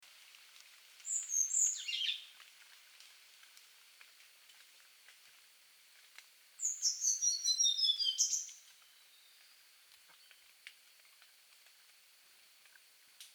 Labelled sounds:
Fulvous-chested Jungle Flycatcher (Cyornis olivaceus)
- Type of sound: song
- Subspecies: olivaceus
- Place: Tapan Road, West Sumatra, Sumatra, Indonesia
- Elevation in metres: 1200
- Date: 2016-07-09 07:22